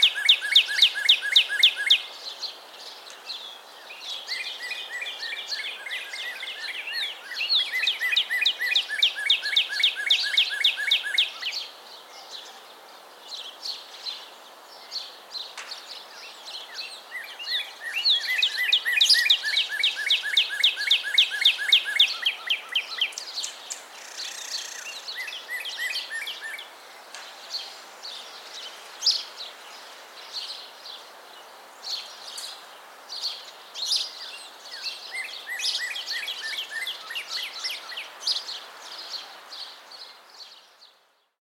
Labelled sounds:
Northern Cardinal (Cardinalis cardinalis)
- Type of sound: song